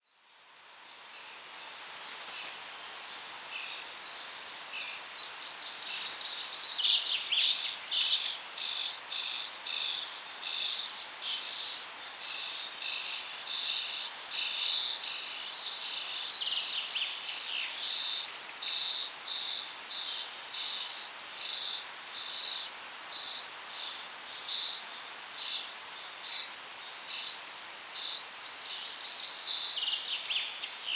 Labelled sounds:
Common Starling (Sturnus vulgaris)
- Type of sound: begging call
- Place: Gemeinde Schlins (near Schlins), Feldkirch, Vorarlberg, Austria
- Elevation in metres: 550
- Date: 2021-06-20 12:00
- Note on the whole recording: nestlings of Starlings in a woodpecker hole in an aspen tree since a couple of days , forest edge